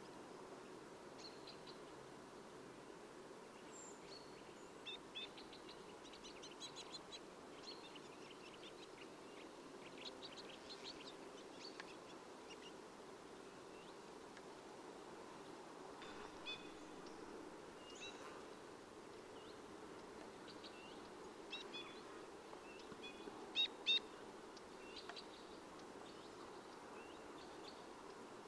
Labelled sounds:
Two-barred Crossbill (Loxia leucoptera)
- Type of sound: call